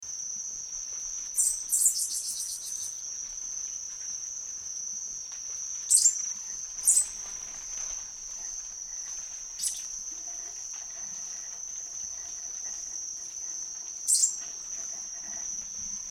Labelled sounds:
Pirre Warbler (Basileuterus ignotus)
- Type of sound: call
- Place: Cerro Pirre, northwestern slope upper camp, Darien, Panama
- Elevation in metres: 1130
- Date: 2013-03-21 10:00
- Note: response to playback from a pair of birds moving at mid-level through dense, somewhat stunted ridge top forest. Poor recording, included since this was the only time I heard the chatter call present in the beginning of this cut